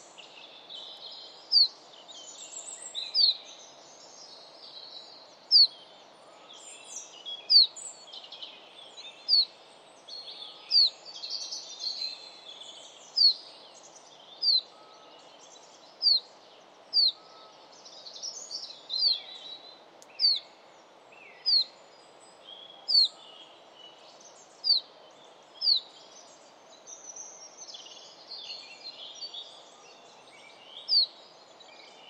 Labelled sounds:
Iberian Chiffchaff (Phylloscopus ibericus)
- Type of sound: call